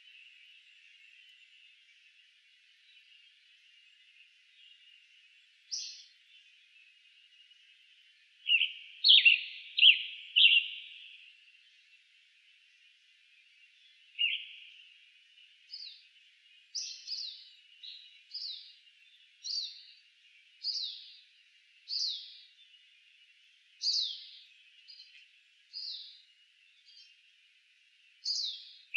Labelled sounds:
Western Tanager (Piranga ludoviciana)
- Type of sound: song